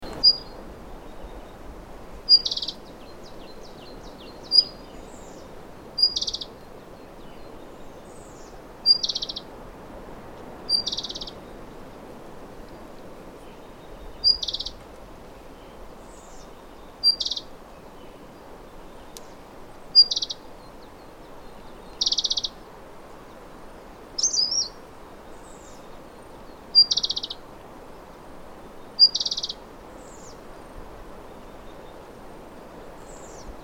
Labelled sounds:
Ultramarine Flycatcher (Ficedula superciliaris)
- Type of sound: song
- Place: Binayak, India
- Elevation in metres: 1850
- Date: 2016-03-24 12:00